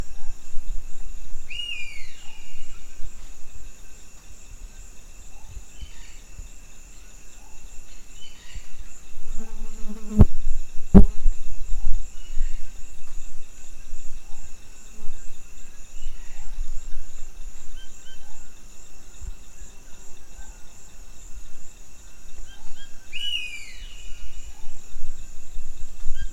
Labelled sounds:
Grey-lined Hawk (Buteo nitidus)
- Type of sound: song
- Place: Presidente Figueiredo, Presidente Figueiredo, Amazonas, Brazil
- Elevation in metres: 90
- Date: 2014-11-23 12:30